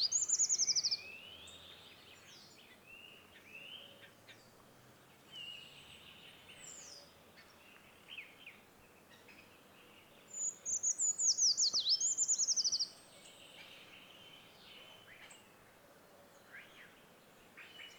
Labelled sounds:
Eurasian Treecreeper (Certhia familiaris)
- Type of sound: song